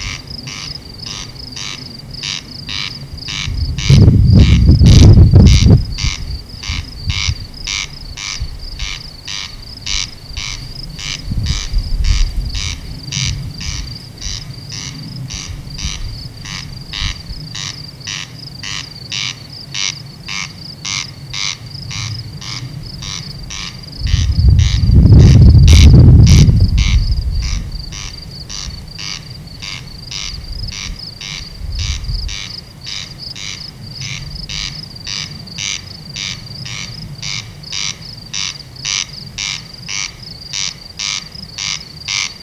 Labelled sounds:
Corn Crake (Crex crex)
- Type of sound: song